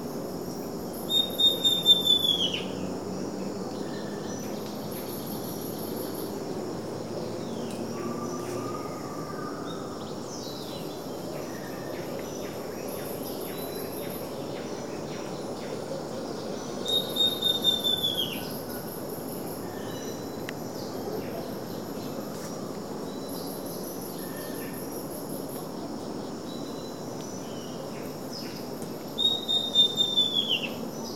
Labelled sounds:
Southern Chestnut-tailed Antbird (Sciaphylax hemimelaena)
- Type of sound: song